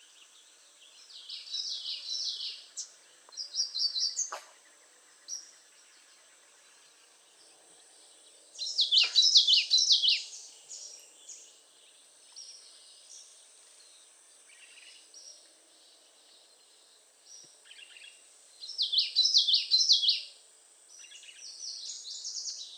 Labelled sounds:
Common Yellowthroat (Geothlypis trichas)
- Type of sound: song